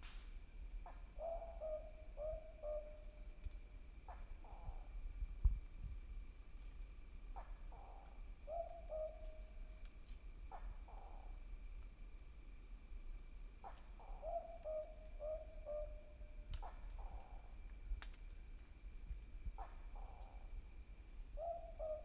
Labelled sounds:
Australian Boobook (Ninox boobook)
- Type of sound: song